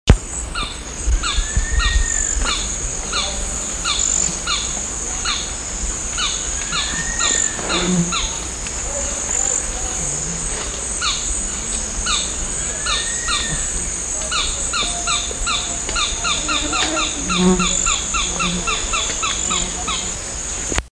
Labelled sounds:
Saffron-crested Tyrant-Manakin (Neopelma chrysocephalum)
- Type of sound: call
- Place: Manaus. Rio Cuieiras, Brazil
- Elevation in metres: 70
- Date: 2002-10-06 16:15